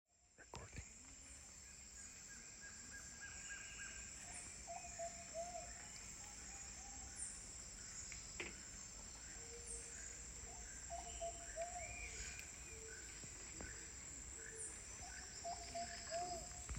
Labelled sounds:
Short-billed Pigeon (Patagioenas nigrirostris)
- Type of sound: call, duet
- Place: Panama Rainforest Discovery Center, Panama
- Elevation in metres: 50
- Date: 2021-12-28 07:30
- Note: Short-billed Pigeon calls recorded near the Rainforest Discovery Center in Gamboa, Panama. A second bird responds to the call. Other species in this segment: Gartered Trogon, Keel-billed Toucan, and Tropical Gnatcatcher. Thanks Kent Livezey for the ID